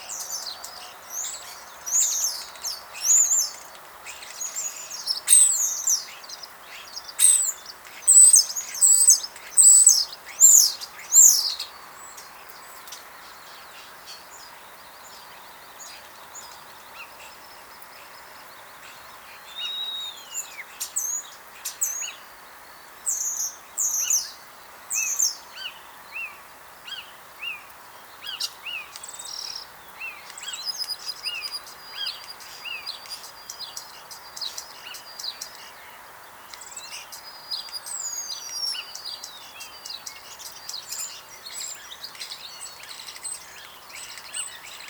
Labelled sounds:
Common Starling (Sturnus vulgaris)